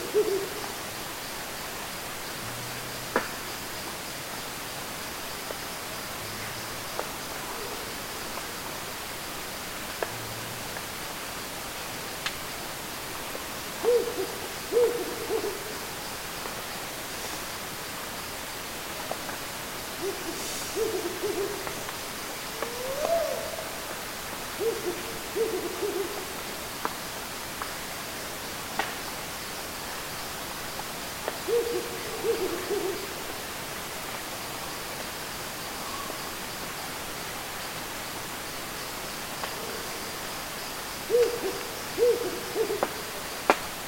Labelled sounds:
African Wood Owl (Strix woodfordii)
- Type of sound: call